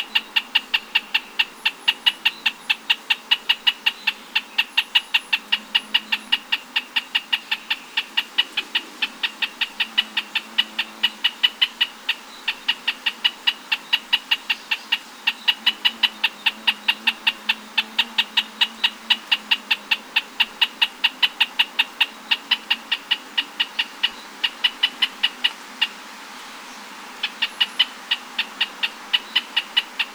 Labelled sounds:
Pinto's Spinetail (Synallaxis infuscata)
- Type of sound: alarme